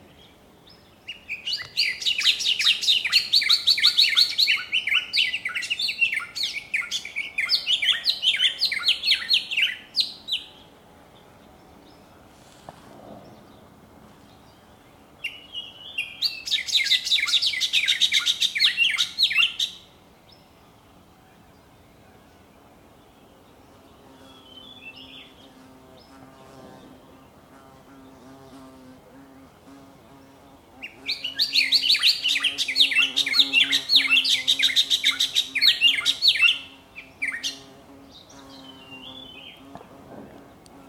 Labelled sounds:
Bronzed Drongo (Dicrurus aeneus)
- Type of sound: song
- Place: Taiwan, Taichung City
- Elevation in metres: 700
- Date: 2021-03-04 07:30